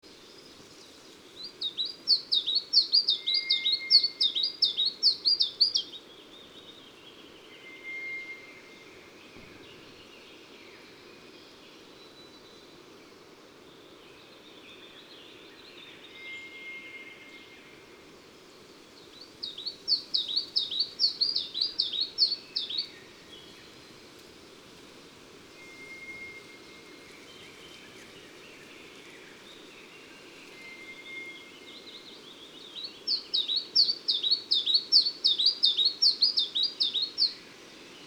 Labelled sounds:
Common Chiffchaff (Phylloscopus collybita)
- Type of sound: song
- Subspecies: tristis
- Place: Prigorodnyy rayon, Sverdlovskaya oblast', Russian Federation
- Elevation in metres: 240
- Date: 2007-06-11 06:00